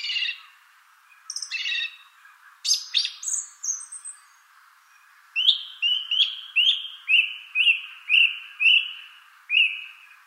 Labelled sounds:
Song Thrush (Turdus philomelos)
- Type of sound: song